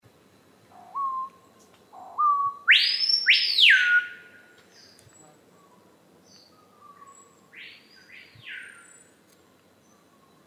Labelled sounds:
Screaming Piha (Lipaugus vociferans)
- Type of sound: song
- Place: Fazenda Fartura, Santana do Araguaia, Pará, Brazil
- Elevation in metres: 200
- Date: 2022-05-28 17:00